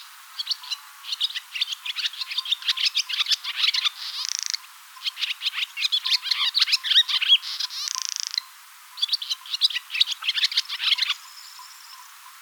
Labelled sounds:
Barn Swallow (Hirundo rustica)
- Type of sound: song
- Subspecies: rustica
- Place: Ovacık, Kemer, Antalya Province, Turkey
- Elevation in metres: 1000
- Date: 2014-06-23 06:59